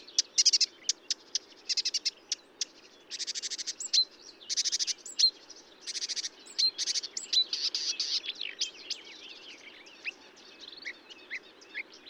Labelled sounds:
Marsh Warbler (Acrocephalus palustris)
- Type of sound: song